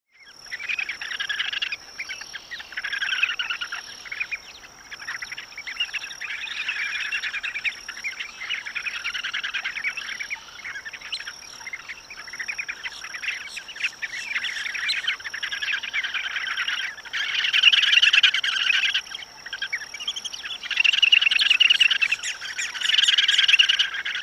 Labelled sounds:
Lesser Yellowlegs (Tringa flavipes)
- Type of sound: call
- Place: Viera Wetlands, Florida, United States
- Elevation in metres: 10
- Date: 2014-04-06 09:22